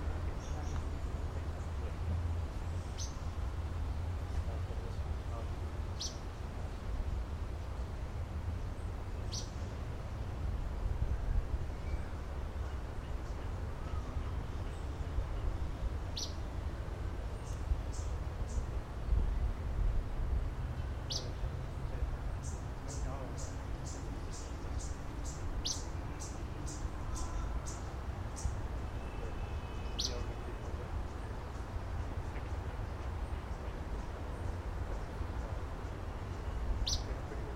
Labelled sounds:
Acadian Flycatcher (Empidonax virescens)
- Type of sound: call